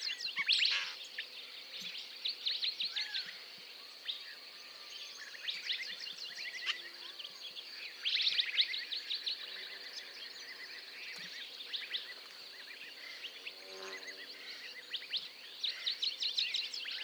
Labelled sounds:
Bullock's Oriole (Icterus bullockii)